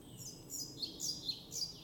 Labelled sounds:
European Pied Flycatcher (Ficedula hypoleuca)
- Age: adult
- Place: Karlsruhe (near Bruchsal), Karlsruhe, Baden-Württemberg, Germany
- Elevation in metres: 110
- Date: 2021-05-01 08:00
- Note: Recorded with Rec Forge II Android App on Huawei Mate 9 pro using built in microphone